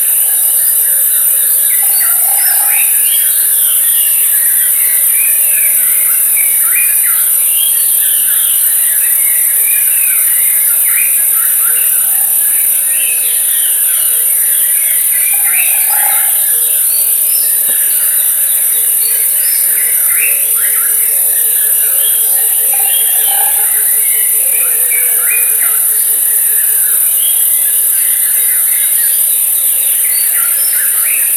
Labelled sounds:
African Broadbill (Smithornis capensis)
- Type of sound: song